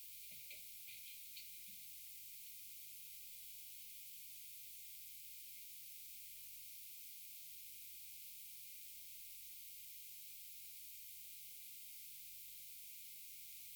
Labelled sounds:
Cyprian Plump Bush-cricket (Isophya mavromoustakisi)
- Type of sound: calling song